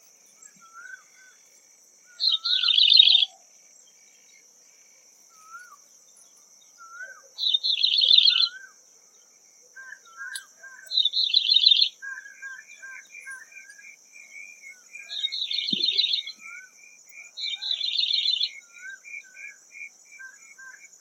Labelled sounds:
Yellow-bellied Prinia (Prinia flaviventris)
- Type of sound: call
- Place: Kalyani Expressway, Sodepur, North 24 Parganas, West Bengal, India
- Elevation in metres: 0
- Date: 2020-03-02 16:00